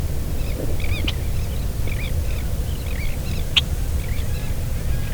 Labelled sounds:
Red-winged Blackbird (Agelaius phoeniceus)
- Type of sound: call, flight call
- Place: Topolobampo, Ahome, Sinaloa, Mexico
- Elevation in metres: 40
- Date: 2020-06-12 07:30